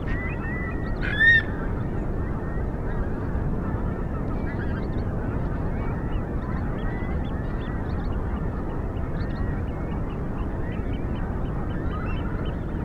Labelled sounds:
Pink-footed Goose (Anser brachyrhynchus)